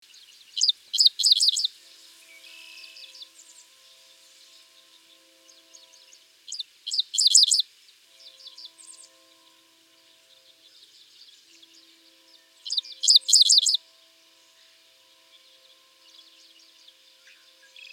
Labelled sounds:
Dickcissel (Spiza americana)
- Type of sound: song
- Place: Dordt College Prairie, Sioux, Iowa, United States
- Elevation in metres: 440
- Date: 2013-07-14 06:36
- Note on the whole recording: Individual #2 recorded today. Singing from forb perches in a small patch of restored tallgrass prairie. Recorded with Olympus LS-10S and homemade parabolic reflector. Filtered below 2.5kHz for traffic/wind